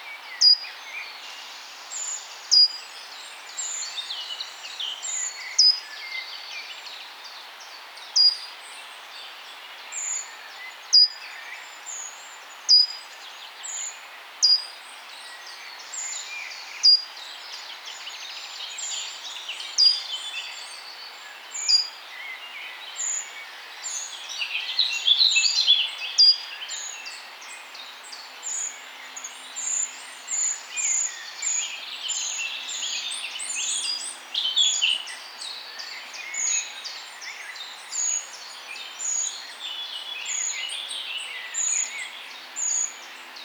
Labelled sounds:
Short-toed Treecreeper (Certhia brachydactyla)